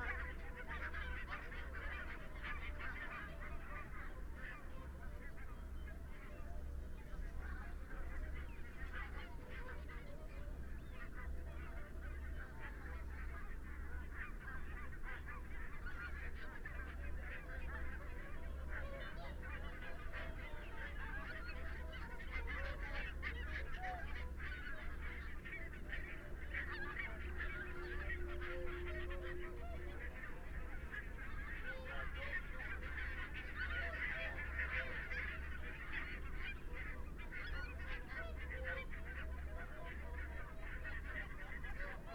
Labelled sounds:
Pink-footed Goose (Anser brachyrhynchus)